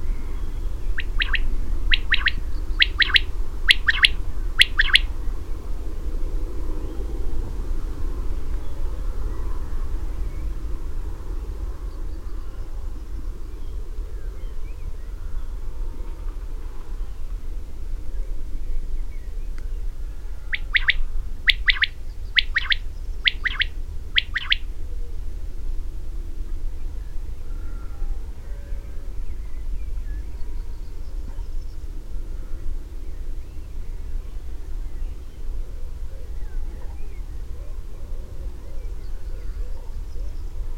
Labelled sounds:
Common Quail (Coturnix coturnix)
- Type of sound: call